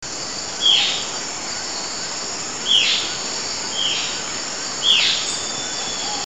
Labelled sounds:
Black-faced Antbird (Myrmoborus myotherinus)
- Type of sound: call
- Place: Chullajchaqui logging camp - near Tahuamanu (Madre de Dios), Peru
- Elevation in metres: 375
- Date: 2008-07-14 08:00